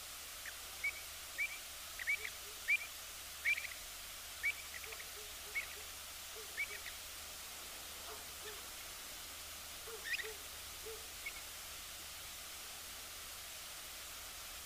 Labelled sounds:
Pied Avocet (Recurvirostra avosetta)